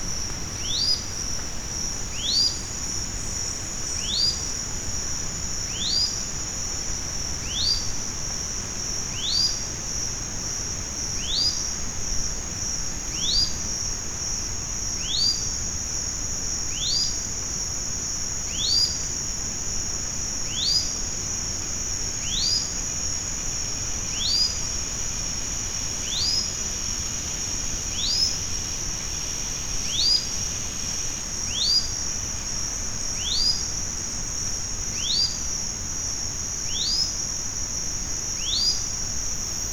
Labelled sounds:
Blue-crowned Manakin (Lepidothrix coronata)
- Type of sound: song
- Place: Peru
- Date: 2007-12-07
- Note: track T1648